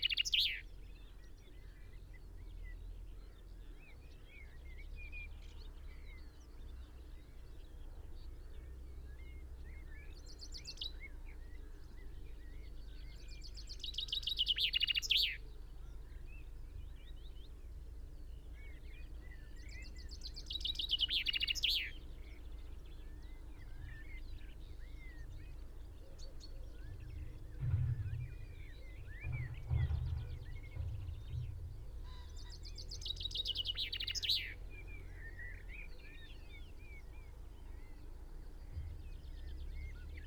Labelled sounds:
Common Chaffinch (Fringilla coelebs)
- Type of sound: song